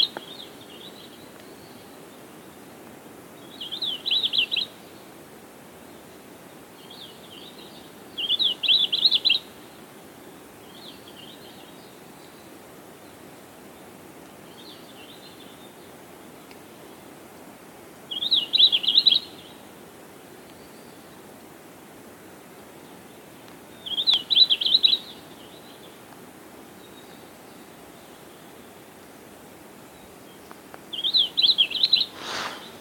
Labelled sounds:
White-browed Bush Robin (Tarsiger indicus)
- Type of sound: song